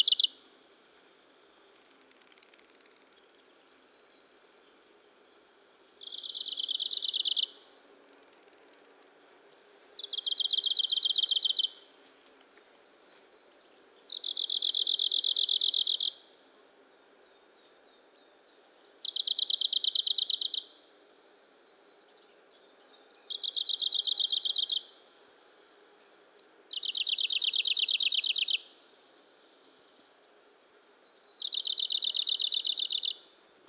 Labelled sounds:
Arctic Warbler (Phylloscopus borealis)